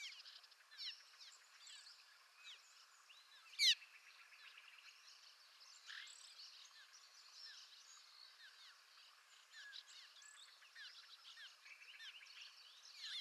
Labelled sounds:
American Cliff Swallow (Petrochelidon pyrrhonota)
- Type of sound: call